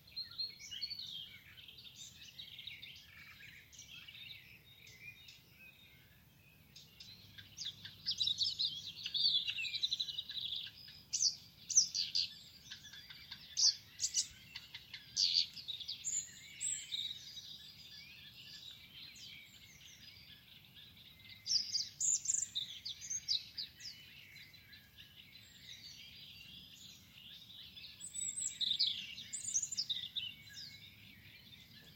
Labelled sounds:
Blyth's Reed Warbler (Acrocephalus dumetorum)
- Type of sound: song